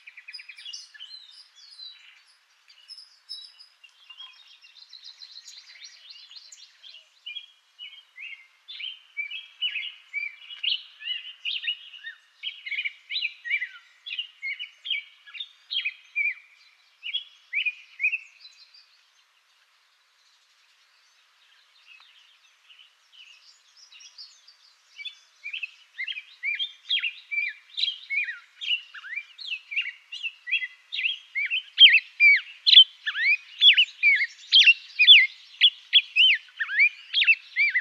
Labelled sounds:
Black-headed Grosbeak (Pheucticus melanocephalus)